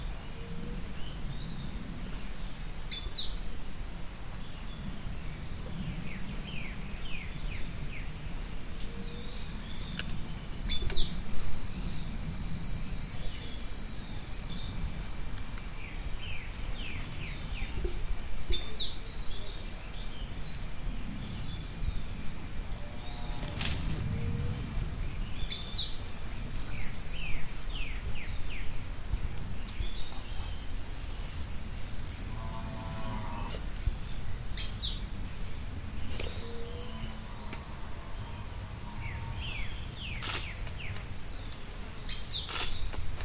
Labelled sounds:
Striolated Manakin (Machaeropterus striolatus)
- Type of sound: song
- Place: vereda Pajonal, Anorí, Antioquia, Colombia
- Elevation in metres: 1100
- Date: 2016-04-06 10:00
- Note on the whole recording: Same individual as XC387545